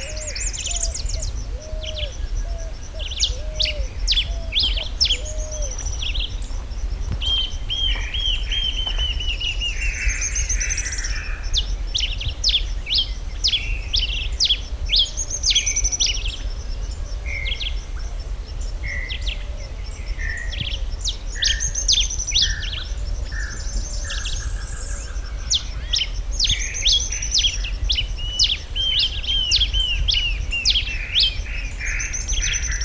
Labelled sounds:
Narrow-billed Woodcreeper (Lepidocolaptes angustirostris)
- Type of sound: song